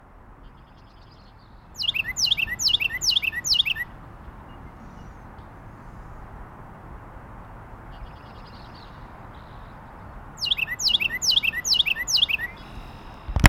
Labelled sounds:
Carolina Wren (Thryothorus ludovicianus)
- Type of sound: song
- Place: New Jersey (near Matawan), Middlesex County, New Jersey, United States
- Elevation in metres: 10
- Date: 2019-04-26 09:00